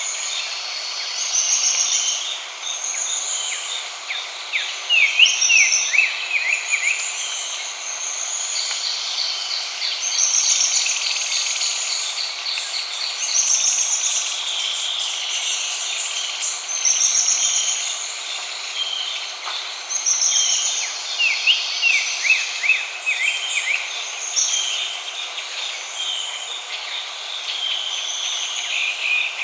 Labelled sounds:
Long-billed Bernieria (Bernieria madagascariensis)
- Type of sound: song